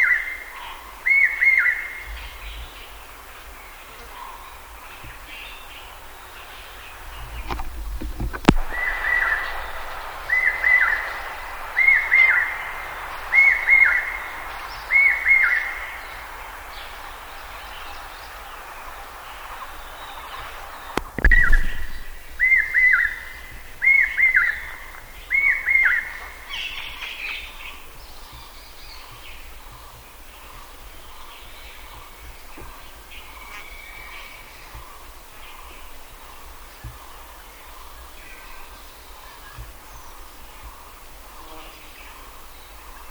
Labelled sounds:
Large Hawk-Cuckoo (Hierococcyx sparverioides)
- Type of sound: song